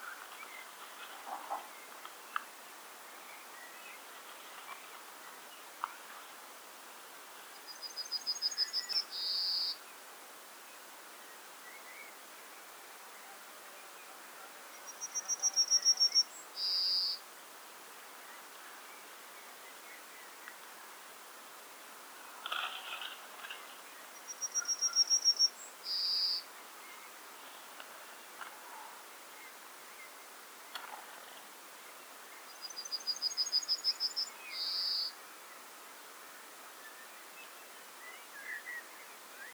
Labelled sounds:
Yellowhammer (Emberiza citrinella)
- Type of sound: song